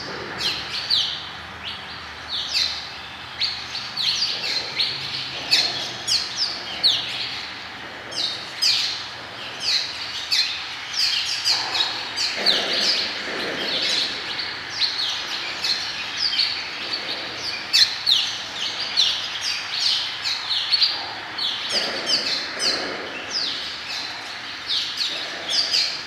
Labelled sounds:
Cave Swallow (Petrochelidon fulva)